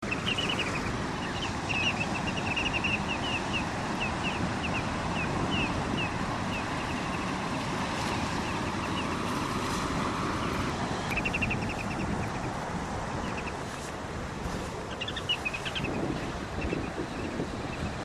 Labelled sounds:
Ruddy Turnstone (Arenaria interpres)
- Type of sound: call
- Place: Praia Norte, Viana do Castelo, Portugal
- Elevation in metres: 0
- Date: 2019-09-28 17:57